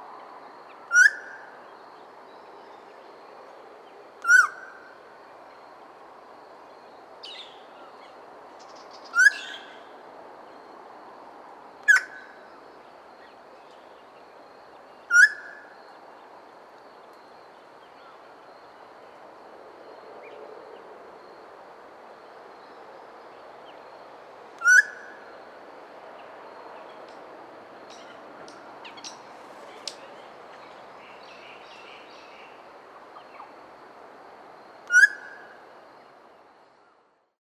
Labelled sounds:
Hornbill Friarbird (Philemon yorki)
- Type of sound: call